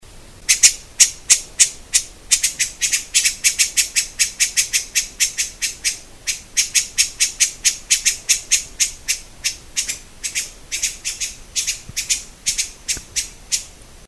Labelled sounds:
Red-crowned Ant Tanager (Habia rubica)
- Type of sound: call
- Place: Estacao Experimental de Tupi - Piracicaba, Sao Paulo State, Brazil
- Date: 2001-06-08